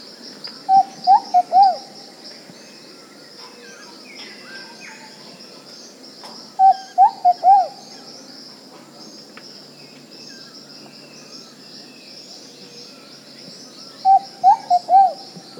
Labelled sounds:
Short-billed Pigeon (Patagioenas nigrirostris)
- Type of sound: song
- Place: Barrigones, Provincia de Puntarenas, Costa Rica
- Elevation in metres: 40
- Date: 2022-04-25 07:30